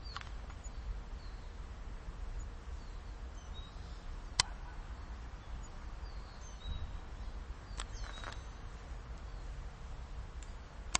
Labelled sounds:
Eurasian Siskin (Spinus spinus)
- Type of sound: call, flight call
- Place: Gmina Kęty (near Kęty), Powiat oświęcimski, Małopolskie, Poland
- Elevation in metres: 280
- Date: 2021-03-23 15:08